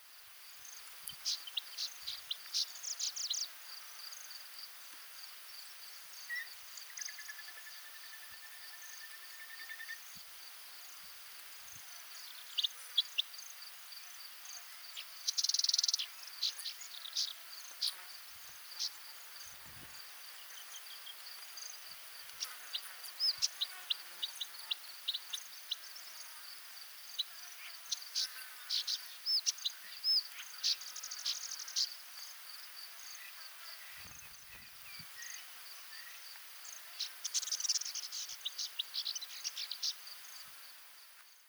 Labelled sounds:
Sahel Paradise Whydah (Vidua orientalis)
- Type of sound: song
- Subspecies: orientalis
- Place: Lac Tanma, Thies, Senegal
- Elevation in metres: 0
- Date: 2018-09-25 10:00
- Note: Single male singing from top of an acacia on edge of floodplain